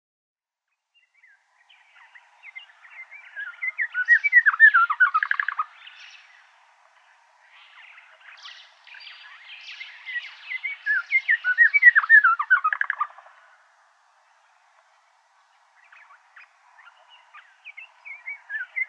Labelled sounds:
Rockrunner (Achaetops pycnopygius)
- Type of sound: song
- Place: Erongo Wilderness Lodge, Namibia
- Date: 2016-11-12 6:30